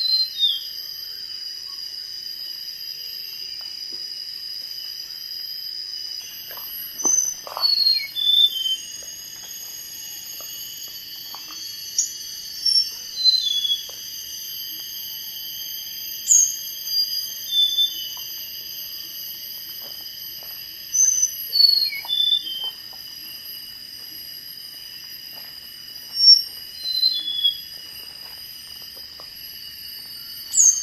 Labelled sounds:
Grey-chested Jungle Flycatcher (Cyornis umbratilis)
- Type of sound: song